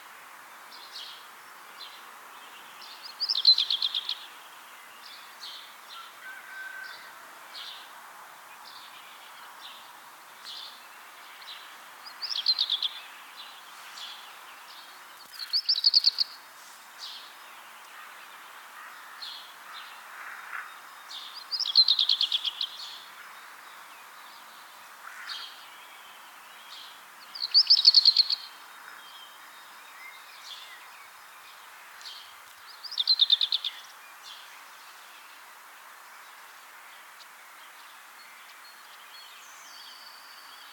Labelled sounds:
Black Redstart (Phoenicurus ochruros)
- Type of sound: song